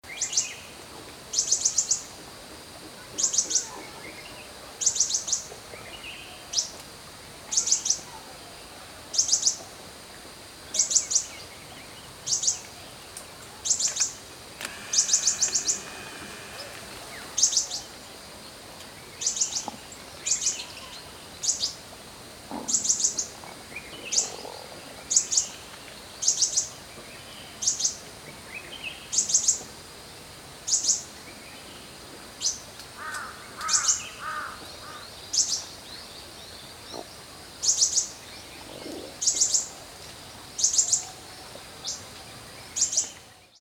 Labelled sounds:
Van Hasselt's Sunbird (Leptocoma brasiliana)
- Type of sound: alarm call, call
- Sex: male
- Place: Karimganj, Assam, India
- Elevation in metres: 50
- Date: 2019-01-17 09:45